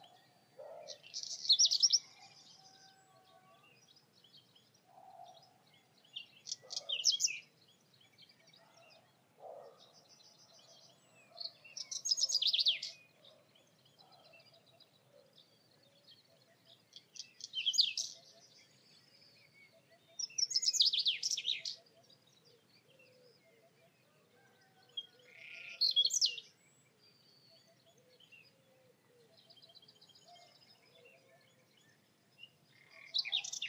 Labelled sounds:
Whinchat (Saxicola rubetra)
- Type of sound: song